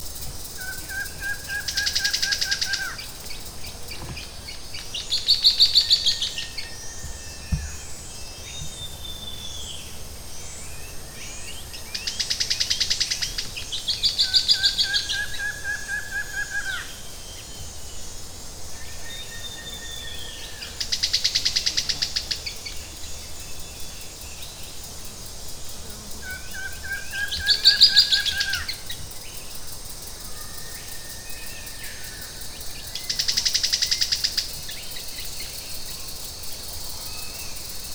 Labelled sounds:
Rufous-rumped Foliage-gleaner (Philydor erythrocercum)
- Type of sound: song
- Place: CICRA, PE, Peru
- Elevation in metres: 350
- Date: 2007-10-10 09:59
- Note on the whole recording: track T1418. Habitat: Terra firme. Weather: Hot, humid. Perch height: 8m. Distance to observer: 15m. Id-ed by: Sight. Sex of main vocalizer: Pair?. Number vocalizing: 2